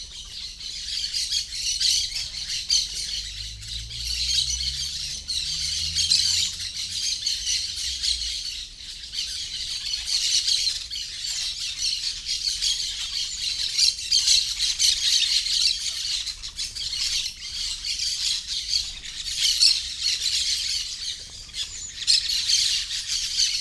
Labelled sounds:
Yellow-chevroned Parakeet (Brotogeris chiriri)
- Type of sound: song